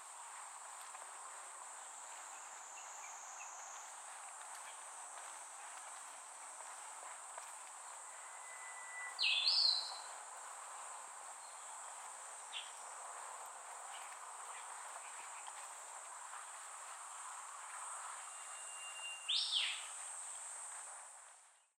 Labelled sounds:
Brown-flanked Bush Warbler (Horornis fortipes)
- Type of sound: song